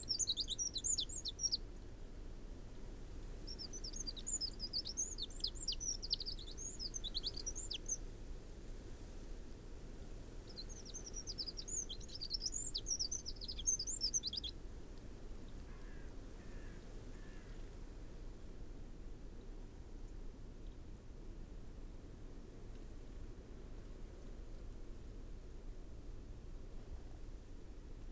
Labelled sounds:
Eurasian Wren (Troglodytes troglodytes)